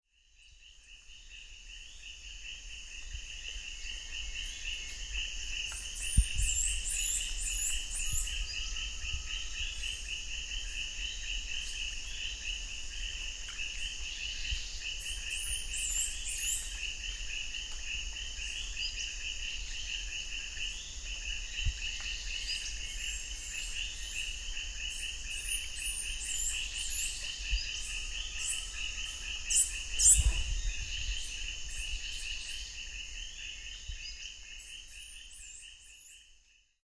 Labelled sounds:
Grey-headed Tanager (Eucometis penicillata)
- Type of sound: call
- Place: Muyuna Lodge, Loreto, Peru
- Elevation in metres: 200
- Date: 2008-09-30 16:00